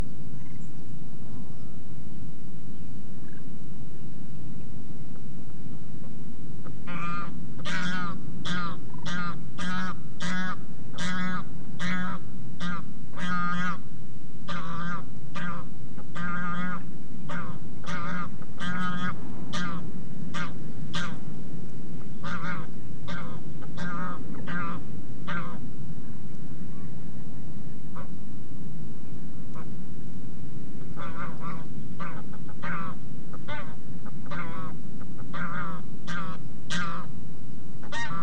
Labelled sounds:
Greylag Goose (Anser anser)
- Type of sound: flight call
- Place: Tacumshane, Wexford, County Wexford, Ireland
- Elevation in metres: 0
- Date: 2022-03-17 07:30